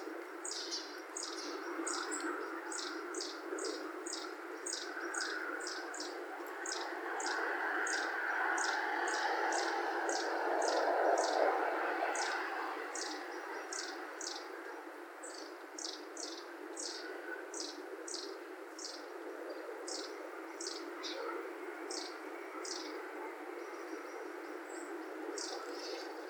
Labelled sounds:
Long-tailed Tit (Aegithalos caudatus)